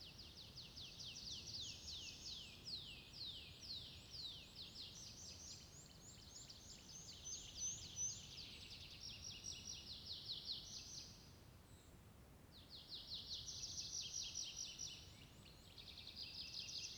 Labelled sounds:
Tree Pipit (Anthus trivialis)
- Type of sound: song